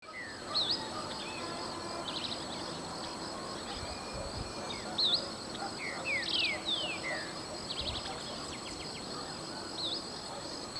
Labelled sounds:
Greenish Elaenia (Myiopagis viridicata)
- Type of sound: call
- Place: Pelotas, Pelotas, Rio Grande do Sul, Brazil
- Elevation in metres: 10
- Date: 2006-11-12 07:00